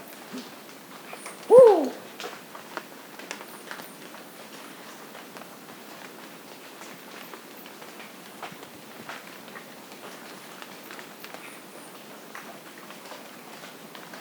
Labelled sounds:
Black-banded Owl (Strix huhula)
- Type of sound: song
- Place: Cabanas San Isidro, Cosanga Valley, Ecuador
- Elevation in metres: 2000
- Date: 2017-10-08 20:00
- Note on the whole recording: same ind. as XC389668